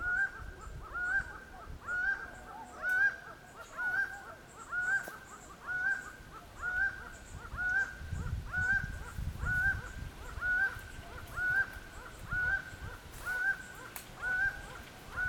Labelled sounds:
Laughing Falcon (Herpetotheres cachinnans)